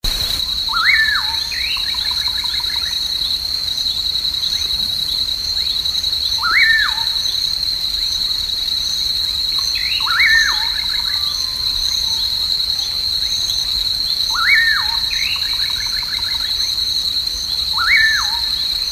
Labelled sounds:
Pauraque (Nyctidromus albicollis)
- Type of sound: song
- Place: Sargento Cabral, Chaco, Argentina
- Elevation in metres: 80
- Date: 2016-11-11 23:00
- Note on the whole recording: Bird was singing prior to playback but playback used to bring bird in closer. In middle of country road about 50ft away. Amplified with Audacity